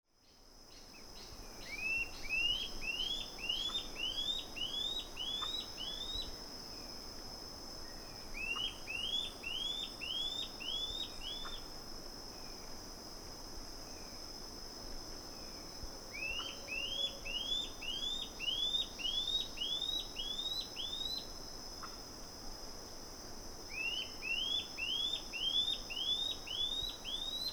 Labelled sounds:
Common Scale-backed Antbird (Willisornis poecilinotus)
- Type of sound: song
- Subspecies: lepidonota
- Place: Orito, Putumayo, Colombia
- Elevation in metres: 900
- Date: 2016-07-21 09:30